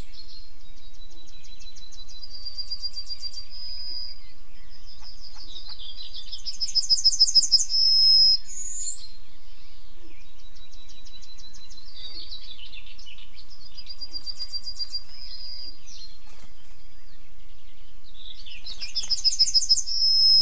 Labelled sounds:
Yellowhammer (Emberiza citrinella)
- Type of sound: song